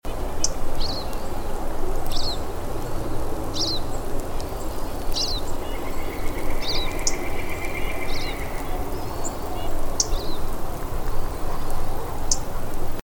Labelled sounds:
MacGillivray's Warbler (Geothlypis tolmiei)
- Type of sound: call
- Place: Rocky Point Bird Observatory, Metchosin, Vancouver Island, BC, Canada
- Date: 2012-09-08 09:35